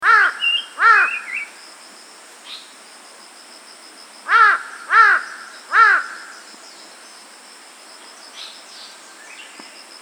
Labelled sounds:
Large-billed Crow (Corvus macrorhynchos)
- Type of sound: call
- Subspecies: connectens
- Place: Oku area, Kunigami, Okinawa Prefecture, Japan
- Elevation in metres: 190
- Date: 2013-06-13 07:29
- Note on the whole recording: Probably the same individual(s) as on XC156094